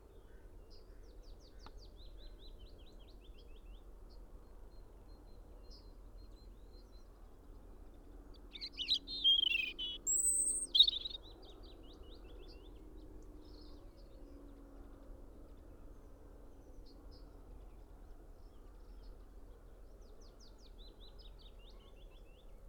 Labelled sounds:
European Robin (Erithacus rubecula)
- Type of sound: song